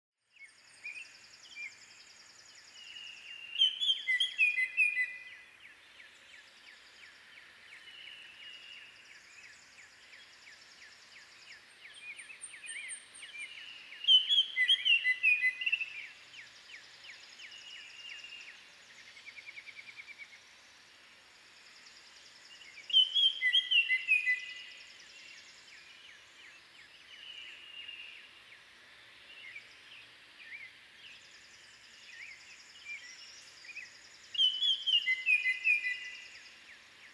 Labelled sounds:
Baltimore Oriole (Icterus galbula)
- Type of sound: song
- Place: Swan Point Cemetery, Providence, Rhode Island, United States
- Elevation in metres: 30
- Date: 2012-05-14 09:36
- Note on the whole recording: in old cemetery